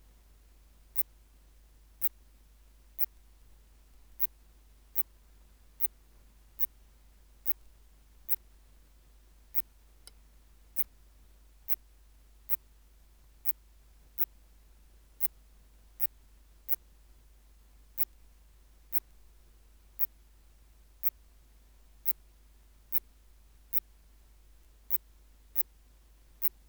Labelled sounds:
Mediterranean Katydid (Phaneroptera nana)
- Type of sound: ? calling song